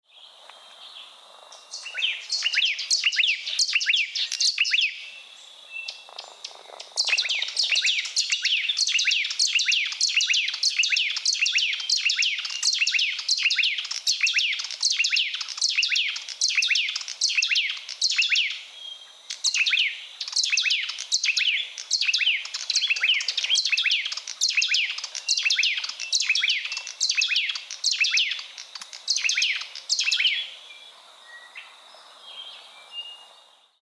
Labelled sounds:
Chubb's Cisticola (Cisticola chubbi)
- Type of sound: duet, song
- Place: Echuya Central Forest Reserve, Kabale, Western Region, Uganda
- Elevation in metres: 2400
- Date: 2015-02-25 07:27